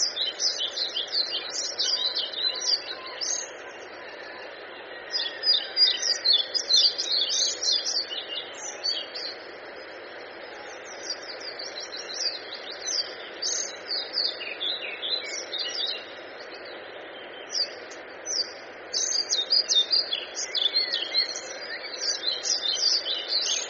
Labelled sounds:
European Pied Flycatcher (Ficedula hypoleuca)
- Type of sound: song